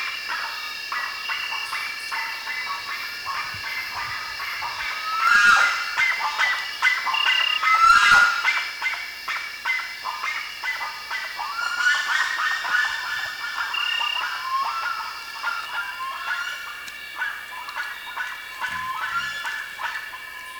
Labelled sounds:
Cauca Guan (Penelope perspicax)